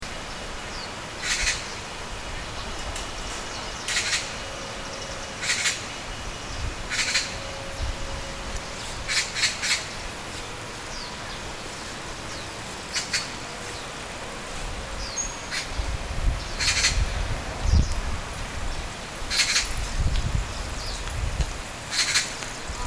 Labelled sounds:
Oriental Magpie (Pica serica)
- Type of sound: call
- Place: College of Management, National Taiwan University, Taipei City, Taiwan
- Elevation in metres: 10
- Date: 2011-06-09 09:15